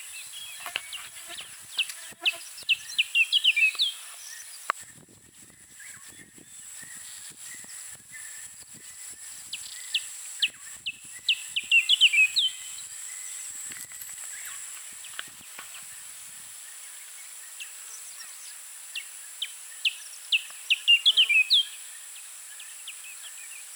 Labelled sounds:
Moustached Grass Warbler (Melocichla mentalis)
- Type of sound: call